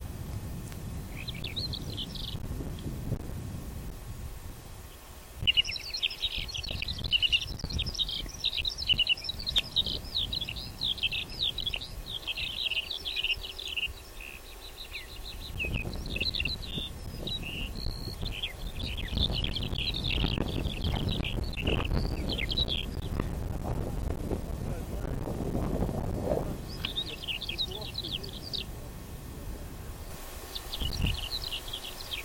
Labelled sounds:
Asian Short-toed Lark (Alaudala cheleensis)
- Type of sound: song
- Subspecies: kukunoorensis
- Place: Haixi, Qinghai, China
- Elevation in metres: 3300
- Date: 2014-07-05 09:00
- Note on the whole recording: In flight over an open area of Dulan plane